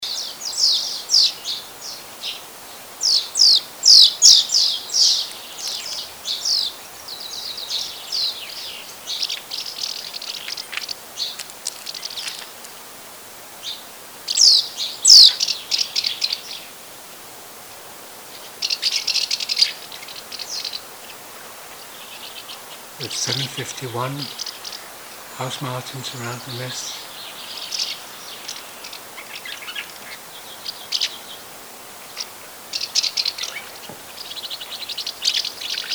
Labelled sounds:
Common House Martin (Delichon urbicum)
- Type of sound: flight calls, nest chatter
- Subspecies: urbicum
- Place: Blåvand Fuglestation, Denmark
- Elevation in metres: 6
- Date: 2016-05-07 07:51
- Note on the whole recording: In and around the nests two days after arrival from wintering grounds